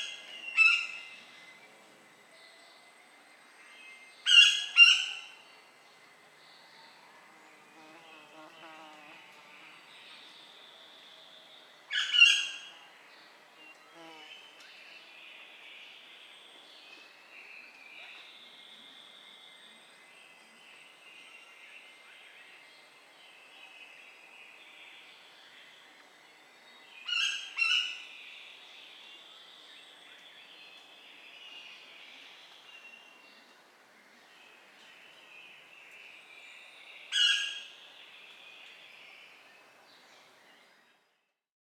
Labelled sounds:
Greater Yellownape (Chrysophlegma flavinucha)